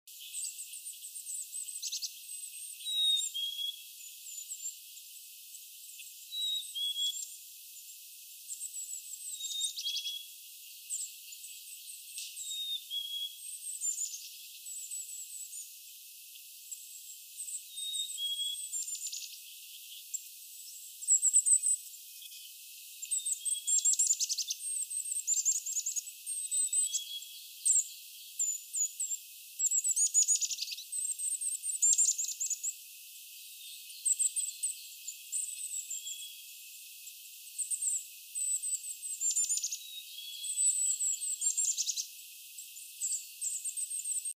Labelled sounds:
Golden-crowned Kinglet (Regulus satrapa)
- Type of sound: call, song
- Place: Silver Springs State Park, Kendall County, Illinois, United States
- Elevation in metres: 200
- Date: 2016-04-13 08:02